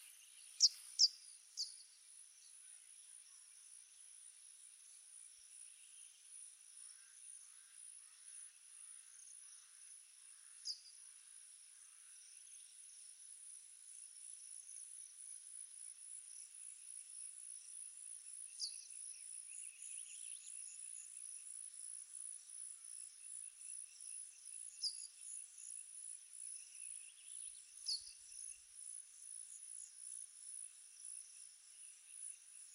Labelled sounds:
Plain-backed Pipit (Anthus leucophrys)
- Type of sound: call
- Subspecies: gouldii
- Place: Wulki Farm, Careysburg, Montserrado, Liberia
- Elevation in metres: 30
- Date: 2015-08-24 11:00